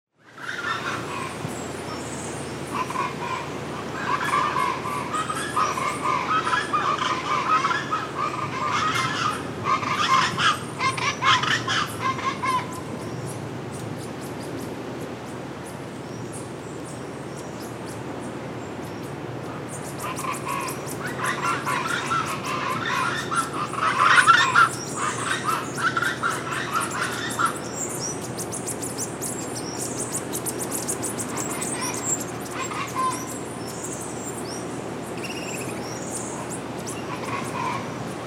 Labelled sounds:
Rufous-vented Chachalaca (Ortalis ruficauda)
- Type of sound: song
- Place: Blue Waters Inn, Speyside, Tobago, Trinidad & Tobago
- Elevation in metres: 30
- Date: 2019-02-24 06:30
- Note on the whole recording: Natural morning chorus from a group in semi-deciduous woodland on grounds of hotel. Wind and wave noise